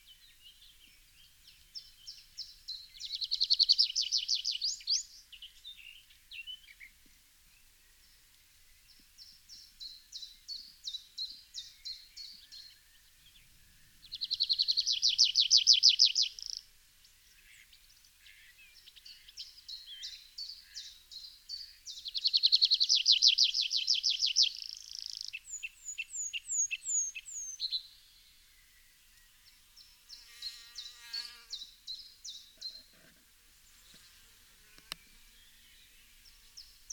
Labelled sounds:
Tree Pipit (Anthus trivialis)
- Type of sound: song
- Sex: male
- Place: Bougon, Deux-Sèvres, Nouvelle-Aquitaine, France
- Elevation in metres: 110
- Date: 2018-04-11 10:00